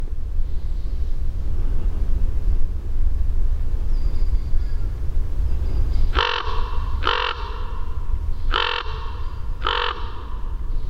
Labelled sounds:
Northern Raven (Corvus corax)
- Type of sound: call, flight call
- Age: adult
- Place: Great Britain (near Trimpley), Worcestershire, England, United Kingdom
- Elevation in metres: 60
- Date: 2024-01-12 14:00
- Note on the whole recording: No modification or filtering, bird calling from tall spruce before taking flight